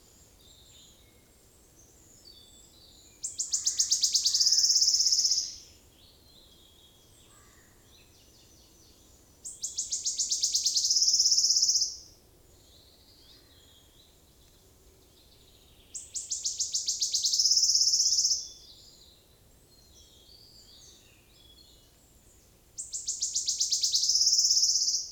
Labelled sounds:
Wood Warbler (Phylloscopus sibilatrix)
- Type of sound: song
- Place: Arrondissement de Poitiers (near Quinçay), Vienne, Nouvelle-Aquitaine, France
- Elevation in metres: 130
- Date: 2011-05-28 07:30